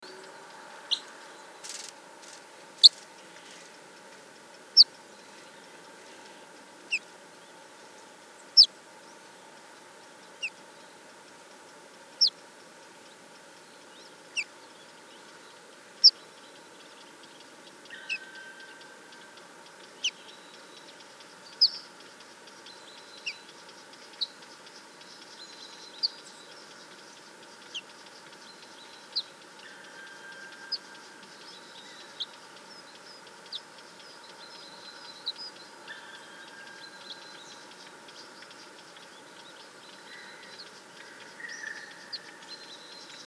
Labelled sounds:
Ortolan Bunting (Emberiza hortulana)
- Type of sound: flight call
- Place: Forêt Domaniale des Trois Pignons (near Arbonne-la-Forêt), Seine-et-Marne, Île-de-France, France
- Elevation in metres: 70
- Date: 2013-08-30 09:00
- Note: In flight. It's a migratory bird staying here for a day or two. Very scarce here near Paris. You have here different kind of calls. The typical hight and low alternate calls, but also a kind of call uttered only by migratory birds ( the two first calls for exemple)